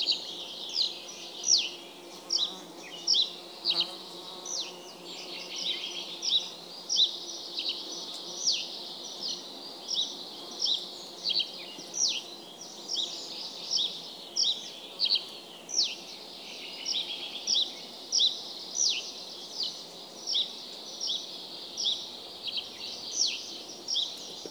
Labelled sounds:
Common Reed Bunting (Emberiza schoeniclus)
- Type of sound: song